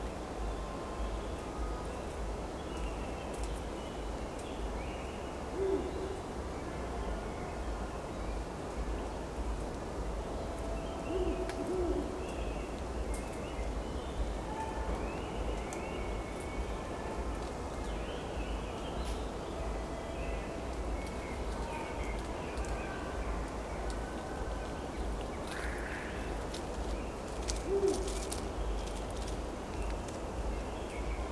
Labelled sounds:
Ural Owl (Strix uralensis)